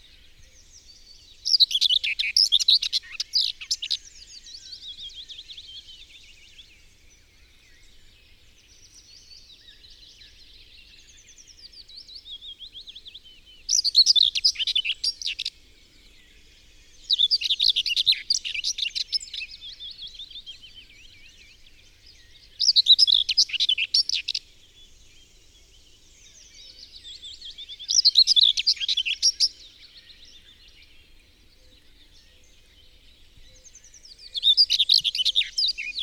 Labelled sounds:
Common Whitethroat (Curruca communis)
- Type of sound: song